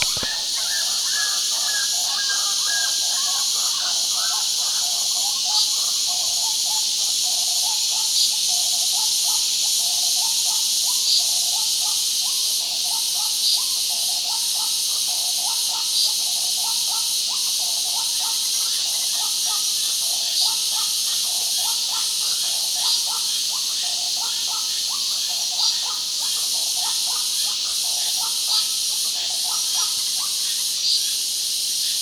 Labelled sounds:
White-breasted Waterhen (Amaurornis phoenicurus)
- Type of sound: song
- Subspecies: leucomelana
- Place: Elo village area, Sermata Island, Maluku Barat Daya, Maluku, Indonesia
- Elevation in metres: 100
- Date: 2010-11-03 08:30